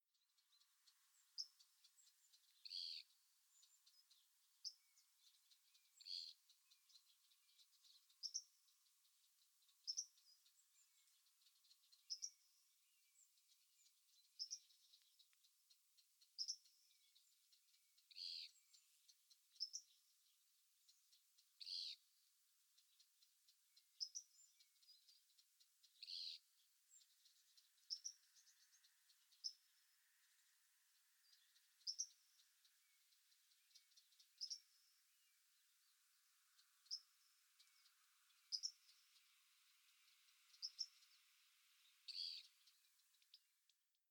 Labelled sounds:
Corn Bunting (Emberiza calandra)
- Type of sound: alarm call, call
- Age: adult
- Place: Vremski Britof, Municipality of Divača, Sežana, Slovenia
- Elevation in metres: 360
- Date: 2019-07-25 08:00